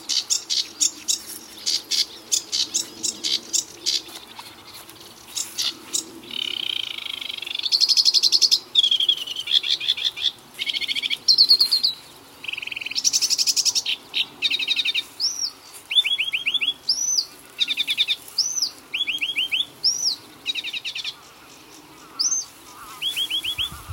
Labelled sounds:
Sedge Warbler (Acrocephalus schoenobaenus)
- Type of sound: song